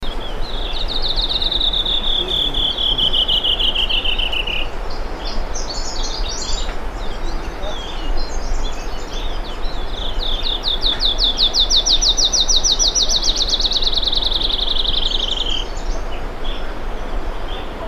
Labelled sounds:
Stripe-throated Jery (Neomixis striatigula)
- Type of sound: song
- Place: Antsirabe, Sambava, Antsiranana Province, Madagascar
- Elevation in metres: 480
- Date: 2020-10-20 09:25